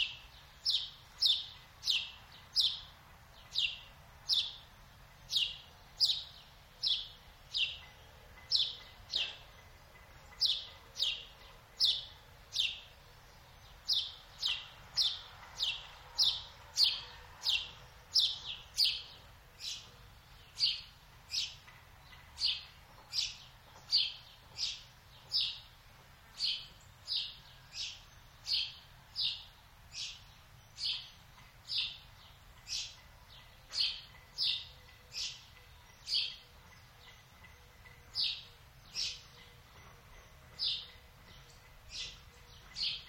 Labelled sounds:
House Sparrow (Passer domesticus)
- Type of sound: call